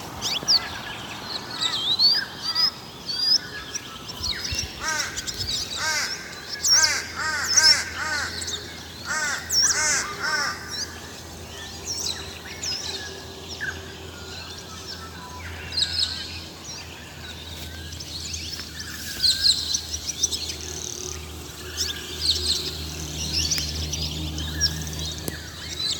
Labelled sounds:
Welcome Swallow (Hirundo neoxena)
- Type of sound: song
- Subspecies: neoxena
- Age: adult
- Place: Aspley, Brisbane City, Queensland, Australia
- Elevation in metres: 30
- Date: 2020-10-31 04:54